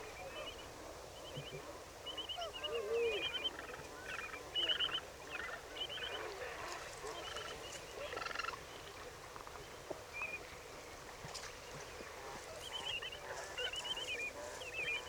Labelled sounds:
Terek Sandpiper (Xenus cinereus)
- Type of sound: flight call
- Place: Tsagaan Burgaasanii Hüryee, Zereg, Khovd, Mongolia
- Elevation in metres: 1100
- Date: 2022-09-02 17:30